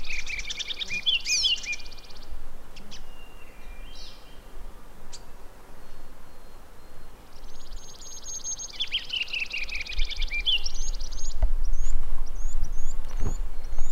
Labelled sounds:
Ruby-crowned Kinglet (Corthylio calendula)